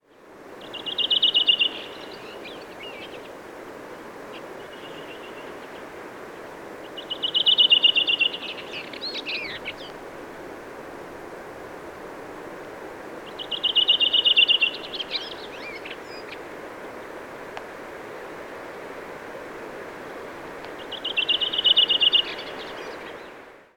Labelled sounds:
Redwing (Turdus iliacus)
- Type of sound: song
- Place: Inari, Pohjois-Lappi, Lapland, Finland
- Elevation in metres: 220
- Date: 2013-07-07 08:30